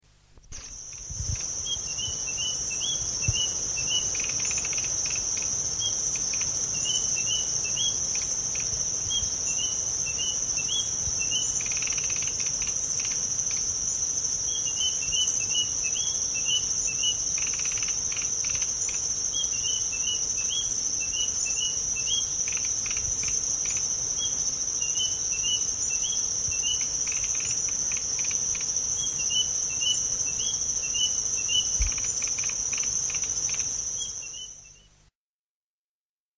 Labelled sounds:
White-starred Robin (Pogonocichla stellata)
- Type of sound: song
- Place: Ndundulu, Udzungwa Mts, Iringa Region, Tanzania
- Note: Another individul chatter